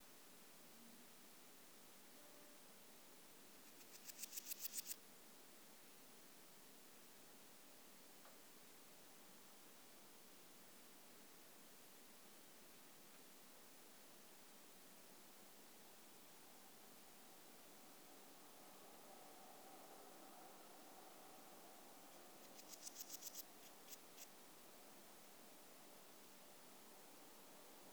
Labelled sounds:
Keist's Plump Grasshopper (Podismopsis keisti)
- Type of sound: calling song
- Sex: male
- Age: adult
- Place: St. Gallen, Churfisten: Chäserrugg & Gamser Rugg, Switzerland
- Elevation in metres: 1900
- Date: 1990-07-25
- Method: studio recording